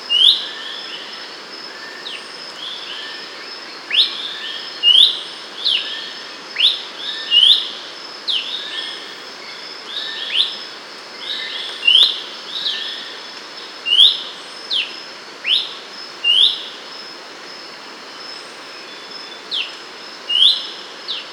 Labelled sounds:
Horsfield's Babbler (Malacocincla sepiaria)
- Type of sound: song